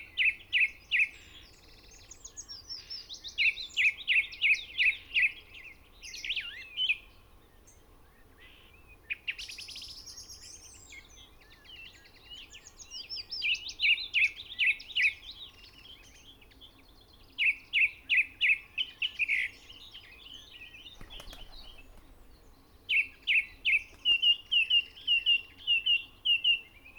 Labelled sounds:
Song Thrush (Turdus philomelos)
- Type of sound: song